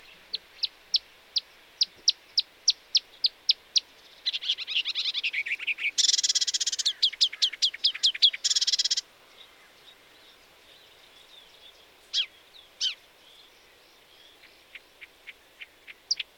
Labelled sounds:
Marsh Warbler (Acrocephalus palustris)
- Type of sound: song
- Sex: male
- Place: Bernissart, Hainaut, Wallonie, Belgium
- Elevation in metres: 20
- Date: 2020-05-24 08:30
- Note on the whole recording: Ditch with 3 Acro palutris, HP Filter 1000HZ, -6dB. Telinga Pro 5 +Mixpre 3